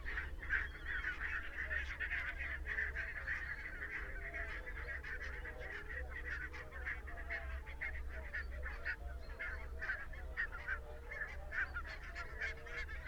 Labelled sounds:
Barnacle Goose (Branta leucopsis)